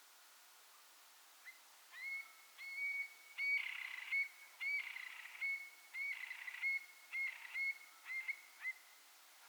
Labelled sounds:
Eurasian Stone-curlew (Burhinus oedicnemus)
- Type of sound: nocturnal flight call
- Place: Osona (near Prats de Lluçanès), Barcelona, Catalunya, Spain
- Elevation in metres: 700
- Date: 2021-04-19 01:39